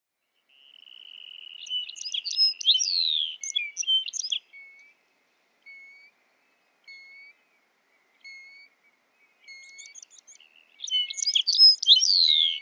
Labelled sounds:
Lapland Longspur (Calcarius lapponicus)
- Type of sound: song
- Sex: male
- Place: Stekenjokk, Lappland, Sweden
- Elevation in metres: 800
- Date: 2020-06-11 04:00
- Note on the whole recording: SNR 63dB (ISO/ITU). Edited version of XC567655